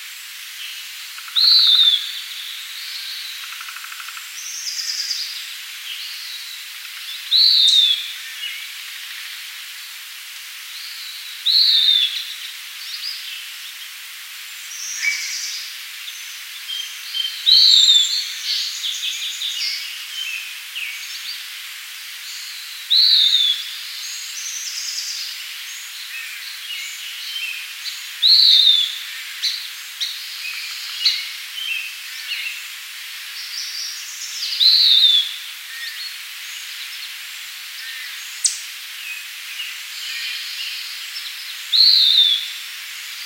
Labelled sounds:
Western Wood Pewee (Contopus sordidulus)
- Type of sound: song